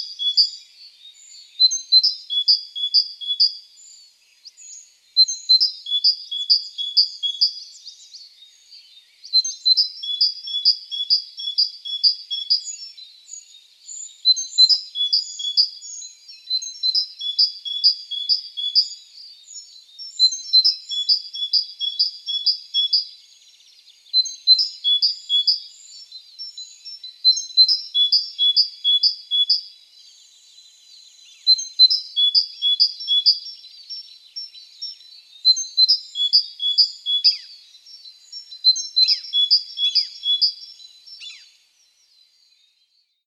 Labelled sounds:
Great Tit (Parus major)
- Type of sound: song